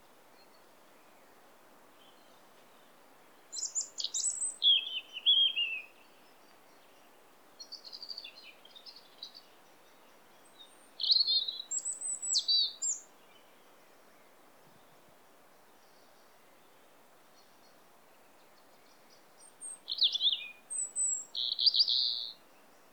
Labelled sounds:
European Robin (Erithacus rubecula)
- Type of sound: song